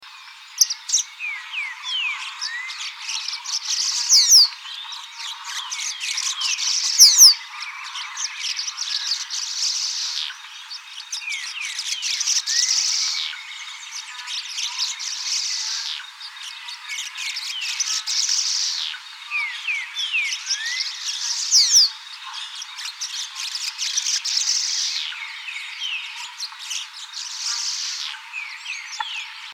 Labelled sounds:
Blue-and-white Swallow (Pygochelidon cyanoleuca)
- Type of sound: song
- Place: Santo Antônio do Pinhal, Santo Antônio do Pinhal, São Paulo, Brazil
- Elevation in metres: 1000
- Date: 2015-10-18 08:30